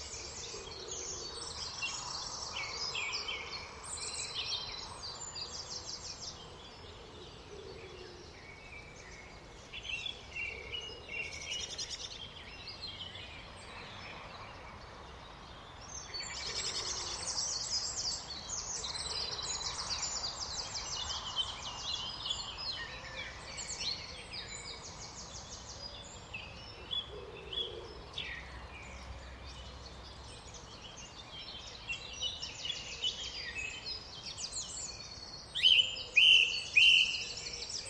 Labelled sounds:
Song Thrush (Turdus philomelos)
- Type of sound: song